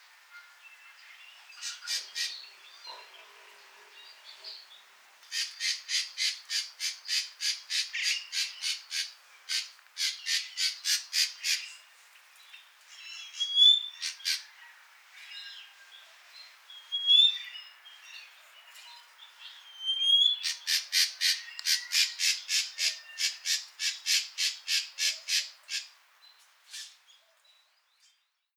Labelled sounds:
White-crowned Robin-Chat (Cossypha albicapillus)
- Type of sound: call